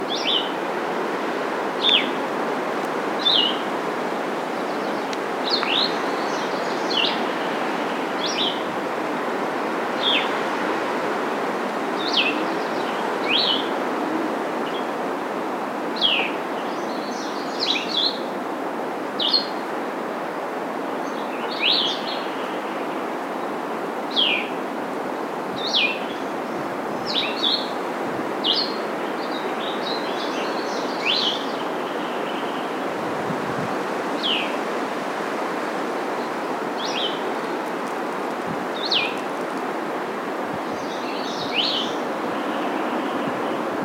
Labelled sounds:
Cassin's Vireo (Vireo cassinii)
- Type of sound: song
- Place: Big Rock Creek Road, San Gabriel Mountains, Los Angeles County, California, United States
- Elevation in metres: 1800
- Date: 2019-06-15 16:49
- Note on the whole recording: Recorded at a range of about 7 meters while the bird was in thick canyon live oak. Also seen and photographed. Recorded in windy conditions. Equipment: Sony PCM-M10 and a Sennheiser ME67